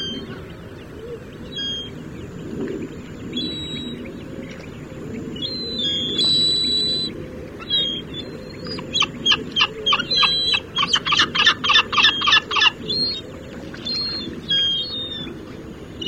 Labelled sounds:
Yellow-legged Gull (Larus michahellis)
- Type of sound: call